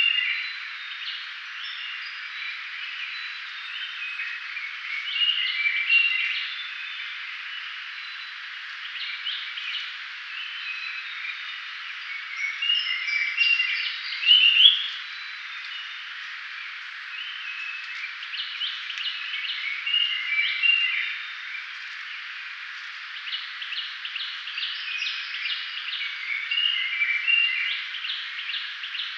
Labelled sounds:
Dapple-throat (Arcanator orostruthus)
- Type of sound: song